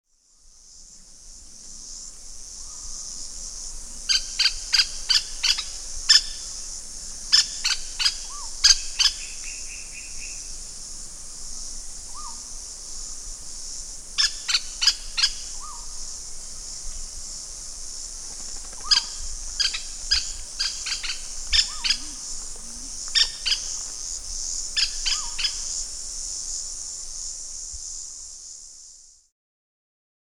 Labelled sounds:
Pale-headed Woodpecker (Gecinulus grantia)
- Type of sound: call
- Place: Mang Den, Vietnam
- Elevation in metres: 1250